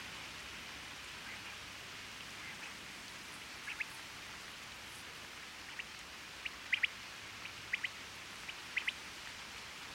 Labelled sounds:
Common Quail (Coturnix coturnix)
- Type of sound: call, song
- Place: Le Val-Saint-Père, Manche, Normandie, France
- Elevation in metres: 10
- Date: 2022-06-10 00:30